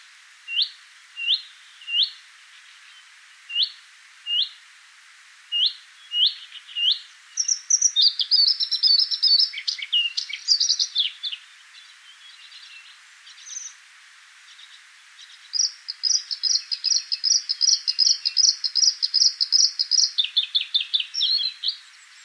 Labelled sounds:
Bluethroat (Luscinia svecica)
- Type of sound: song